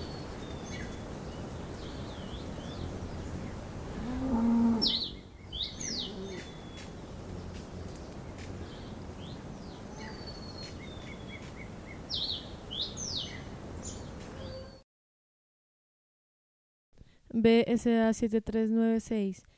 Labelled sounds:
Slaty Brushfinch (Atlapetes schistaceus)